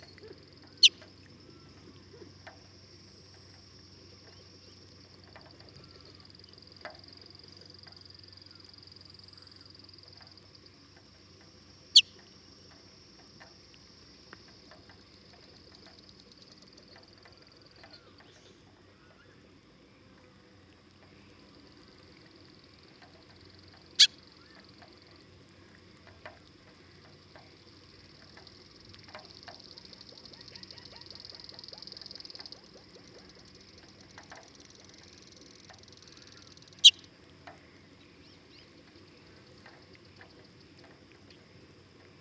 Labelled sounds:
Rusty-collared Seedeater (Sporophila collaris)
- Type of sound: call
- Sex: male
- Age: adult
- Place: Miranda, Mato Grosso do Sul, Brazil
- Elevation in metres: 130
- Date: 2023-11-24 07:30